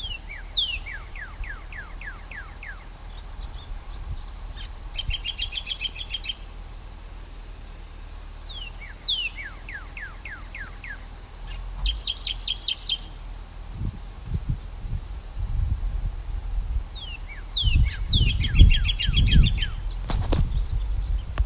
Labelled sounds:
Pyrrhuloxia (Cardinalis sinuatus)
- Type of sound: song